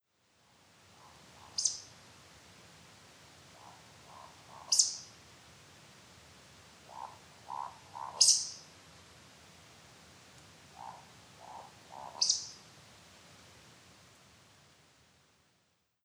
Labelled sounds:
Eurasian Woodcock (Scolopax rusticola)
- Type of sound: song
- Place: Kåddis, Umeå, Västerbottens län, Sweden
- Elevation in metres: 60
- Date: 2022-07-19 06:00